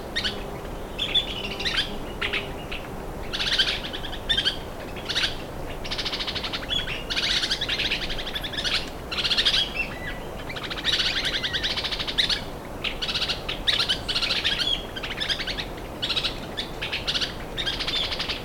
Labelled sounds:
Western Fire-eye (Pyriglena maura)